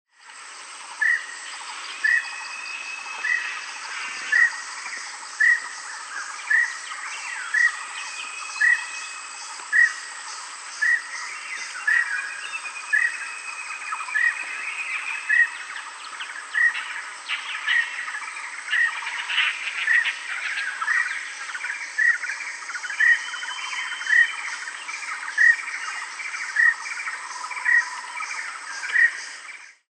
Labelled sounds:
Blue-eared Barbet (Psilopogon duvaucelii)
- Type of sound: call
- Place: Manas National Park, Assam, India
- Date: 2018-04-09 16:00